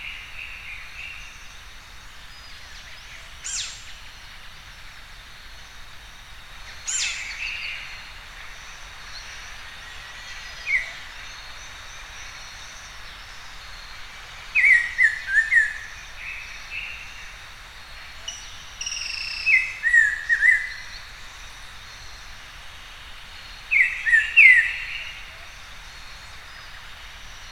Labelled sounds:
Black-throated Grosbeak (Saltator fuliginosus)
- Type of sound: song